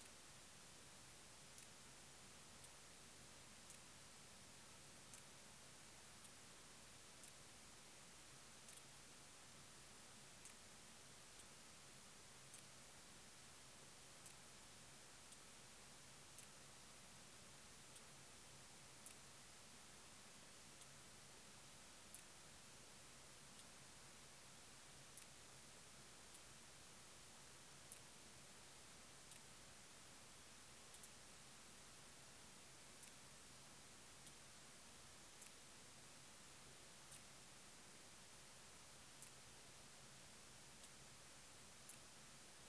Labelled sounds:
Speckled Bush-cricket (Leptophyes punctatissima)
- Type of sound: calling song